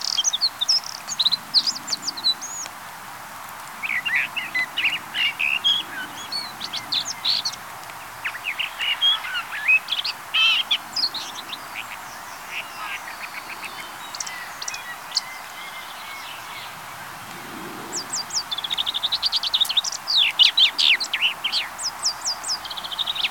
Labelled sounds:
Red-backed Shrike (Lanius collurio)